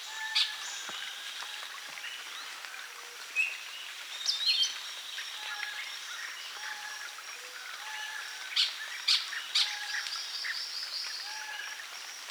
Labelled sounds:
Yellow Oriole (Icterus nigrogularis)